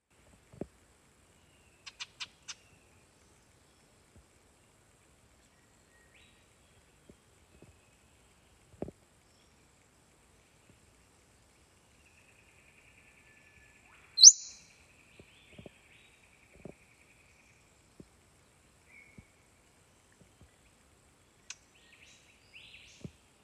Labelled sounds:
Rufous Scrubbird (Atrichornis rufescens)
- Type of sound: call, mimicry/imitation
- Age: adult
- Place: Hastings Forest Way, Forbes River, Port Macquarie-Hastings Council, New South Wales, Australia
- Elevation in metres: 1000
- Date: 2021-09-25 08:30
- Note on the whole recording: Several calls including single contact call, scolding call and then a repeated single call that appeared to be mimicking the contact call of Grey Shrikethrush and also possibly mimicking the contact call of Yellow Throated Scrubwren. Bird was in thick wild raspberries undergrowth, popped up briefly for glimpse between leaves. Recorded on iPhone. Recording continued for about 5mins but was trimmed to remove other species